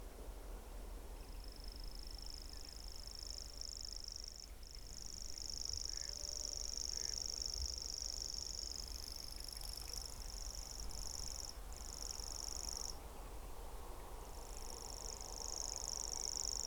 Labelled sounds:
Common Grasshopper Warbler (Locustella naevia)
- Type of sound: song
- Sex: male
- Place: Dervaig, Argyll and Bute, Scotland, United Kingdom
- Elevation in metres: 0
- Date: 2011-05-03 09:29